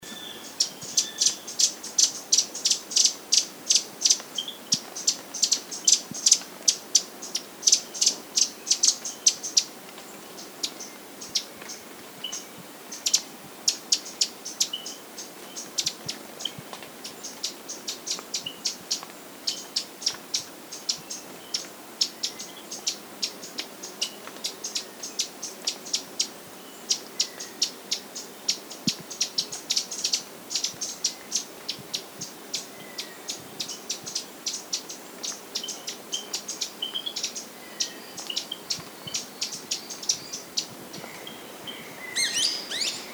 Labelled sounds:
Pale-legged Warbler (Myiothlypis signata)
- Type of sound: call
- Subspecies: flavovirens
- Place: Sta Cruz: Camino a Locotal, 2.9 km NNE Mirador de Siberia, Bolivia
- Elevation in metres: 2200
- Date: 2023-01-28 06:57